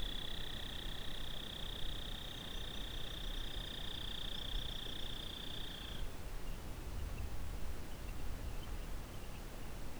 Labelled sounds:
Paramo Tapaculo (Scytalopus opacus)
- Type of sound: song
- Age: adult
- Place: Cerro Páramo de Miraflores, Colombia
- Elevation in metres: 3400
- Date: 2024-02-28 05:30